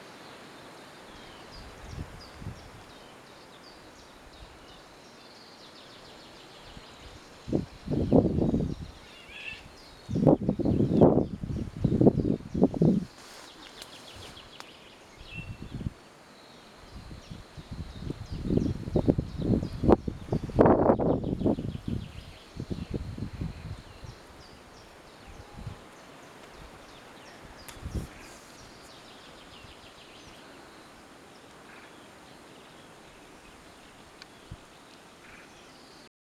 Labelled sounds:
Eurasian Golden Oriole (Oriolus oriolus)